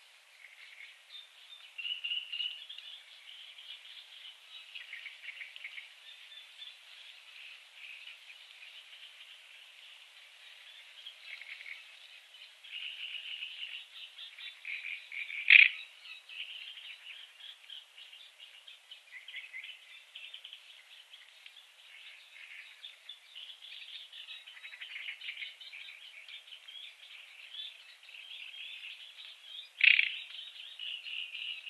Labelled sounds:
Great Reed Warbler (Acrocephalus arundinaceus)